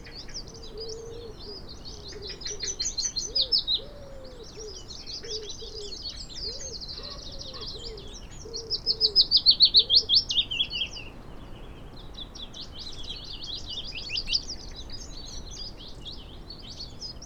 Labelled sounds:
Willow Warbler (Phylloscopus trochilus)
- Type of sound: song